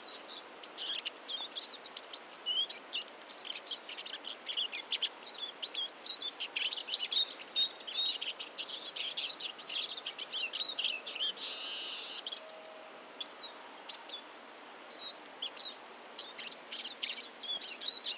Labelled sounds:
Eurasian Siskin (Spinus spinus)
- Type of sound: song